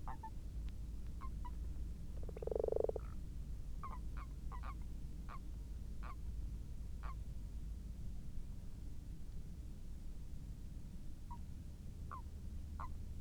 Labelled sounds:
Common Toad (Bufo bufo)
- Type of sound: advertisement call